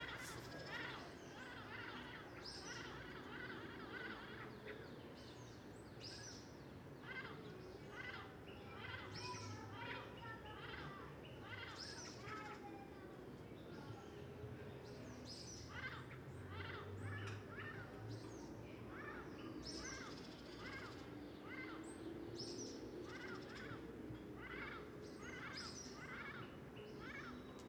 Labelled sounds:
Yellow-headed Amazon (Amazona oratrix)
- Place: Cuernavaca, Cuernavaca, Morelos, Mexico
- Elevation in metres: 1500
- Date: 2021-08-07 19:30